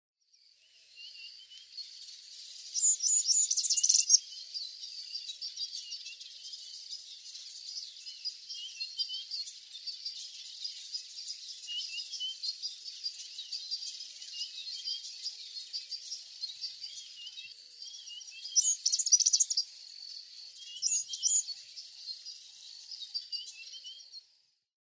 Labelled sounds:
Southern Red Bishop (Euplectes orix)
- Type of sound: song